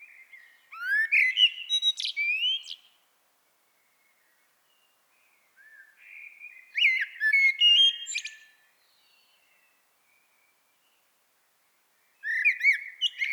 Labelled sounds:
Common Blackbird (Turdus merula)
- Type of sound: song